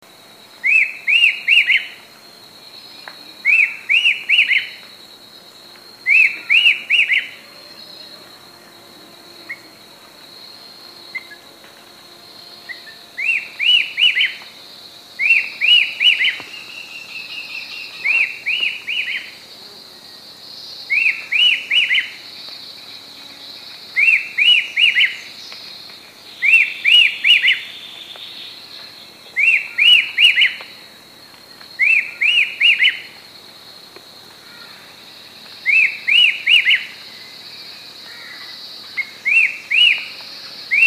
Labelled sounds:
Rufous-tailed Attila (Attila phoenicurus)
- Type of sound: song
- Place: Parque Estadual Intervales, SP, Brazil
- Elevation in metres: 890
- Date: 2009-02-23